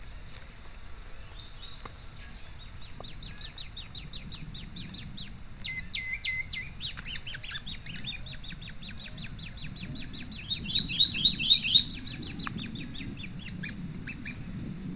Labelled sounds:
White-winged Becard (Pachyramphus polychopterus)
- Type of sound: ID certainty 100%. (Archiv. tape 177 side B track 1 seq. A)